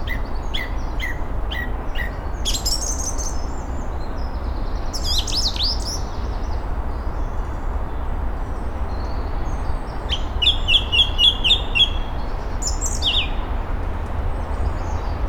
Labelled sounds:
Song Thrush (Turdus philomelos)
- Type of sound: song